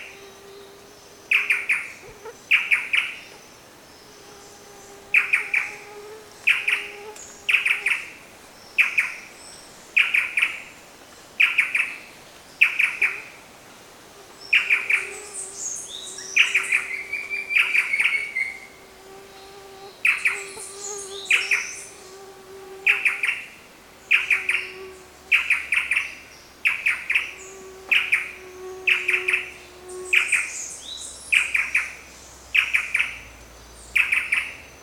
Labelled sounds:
Blue-backed Manakin (Chiroxiphia pareola)
- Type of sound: call